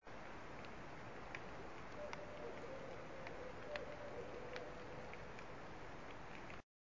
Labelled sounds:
Barred Owl (Strix varia)
- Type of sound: call
- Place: Valley of the Giants - South Flat, Lincoln County, Oregon, United States
- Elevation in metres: 550
- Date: 2022-04-05 00:14
- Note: STVA 8-note. Recorded on a Song Meter Mini